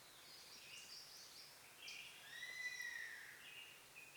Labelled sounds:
Crested Serpent Eagle (Spilornis cheela)
- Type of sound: song
- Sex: male
- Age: adult
- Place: Protection forest, five point count on forest interior, Laos university demostration forest, Vientiane Prefecture, Laos
- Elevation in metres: 340
- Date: 2018-11-18 07:00
- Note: I heard a male on forest interior in a bamboo dominated forest, almost sure from canopy, because the sounds was delivered from this direction